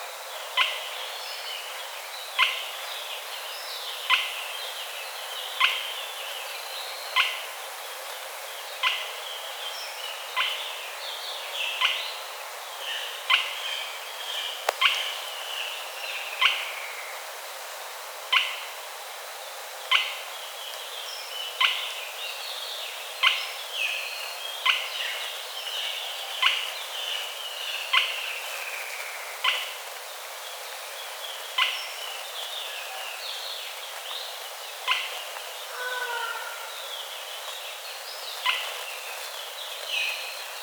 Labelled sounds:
African Goshawk (Accipiter tachiro)
- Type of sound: call
- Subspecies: pembaensis
- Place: Pemba North, Ngezi Forest edge, Tanzania
- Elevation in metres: 35
- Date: 2021-01-17 05:58